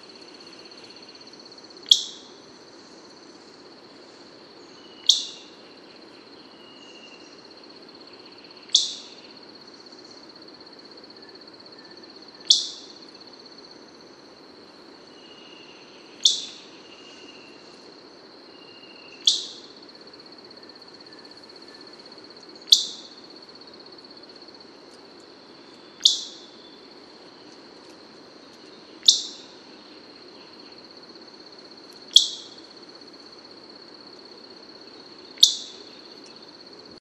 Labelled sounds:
Lesser Melampitta (Melampitta lugubris)
- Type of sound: call